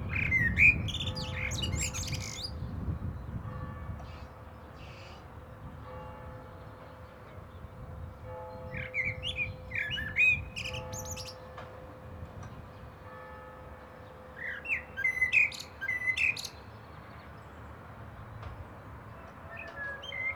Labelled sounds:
Common Blackbird (Turdus merula)
- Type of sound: song